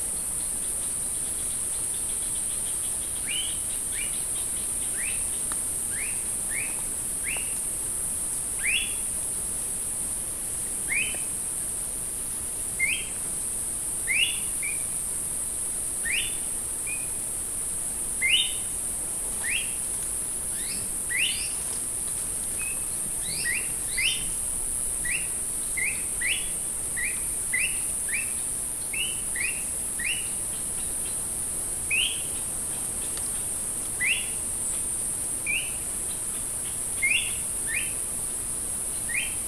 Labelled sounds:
Blue-backed Manakin (Chiroxiphia pareola)
- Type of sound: song
- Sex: male
- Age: adult
- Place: Goianinha, State of Rio Grande do Norte, Brazil
- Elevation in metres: 120
- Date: 2022-05-12 10:30